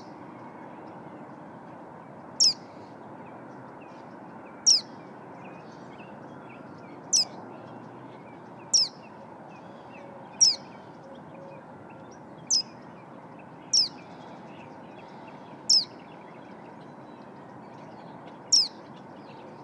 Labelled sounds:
Verdin (Auriparus flaviceps)
- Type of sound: call